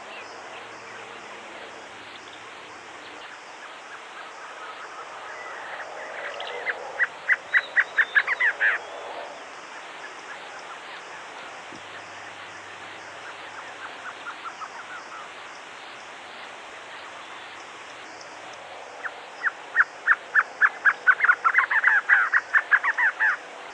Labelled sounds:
Silvery-cheeked Antshrike (Sakesphorus cristatus)